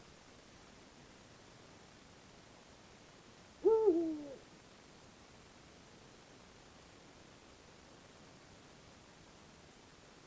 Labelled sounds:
Eurasian Eagle-Owl (Bubo bubo)
- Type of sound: song
- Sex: male
- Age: adult
- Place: Lahemaa, Estonia
- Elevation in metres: 0
- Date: 2020-03-30 01:30